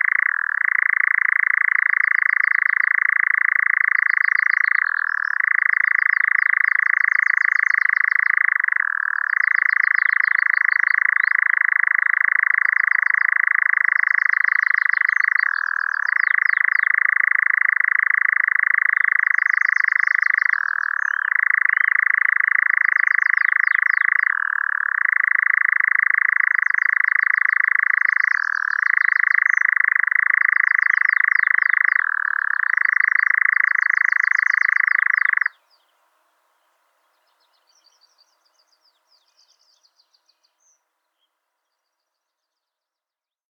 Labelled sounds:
European Nightjar (Caprimulgus europaeus)
- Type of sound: song